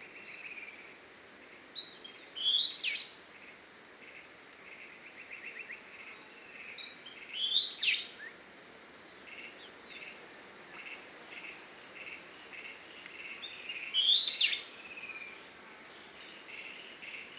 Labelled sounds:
Eastern Bristlebird (Dasyornis brachypterus)
- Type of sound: song